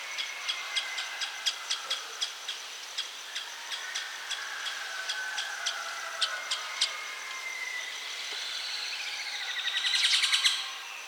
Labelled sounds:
Grey-headed Kingfisher (Halcyon leucocephala)
- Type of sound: call
- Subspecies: acteon
- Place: Cidade Velha, Ribeira Grande de Santiago, Ribeira Grande de Santiago, Cape Verde
- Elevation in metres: 50
- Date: 2022-03-16 06:30